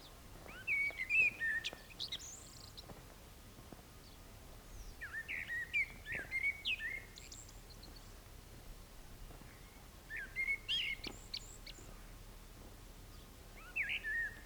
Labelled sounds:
Common Blackbird (Turdus merula)
- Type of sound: song